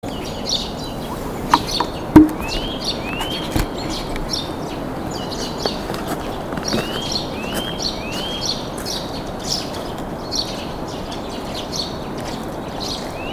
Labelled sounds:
Eurasian Tree Sparrow (Passer montanus)
- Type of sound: call, song
- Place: Cheboksary, gorod Cheboksary, Chuvashia, Russian Federation
- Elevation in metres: 150
- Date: 2014-03-12 08:30